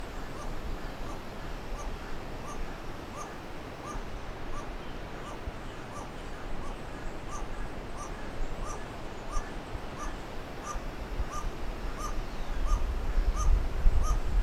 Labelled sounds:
Crimson-rumped Toucanet (Aulacorhynchus haematopygus)
- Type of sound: duet
- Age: adult
- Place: Villamaría, Caldas, Colombia
- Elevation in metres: 1500
- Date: 2021-01-06 10:00